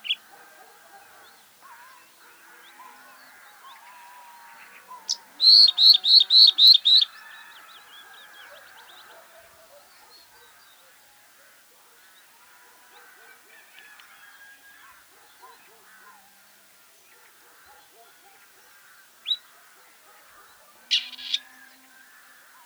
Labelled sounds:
Bluethroat (Luscinia svecica)
- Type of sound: song